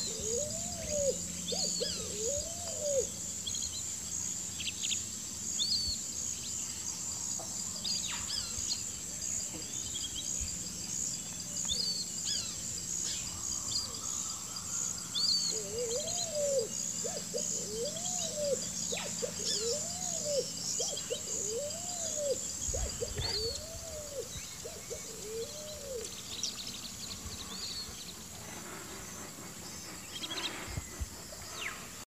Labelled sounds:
Pale-vented Pigeon (Patagioenas cayennensis)
- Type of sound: song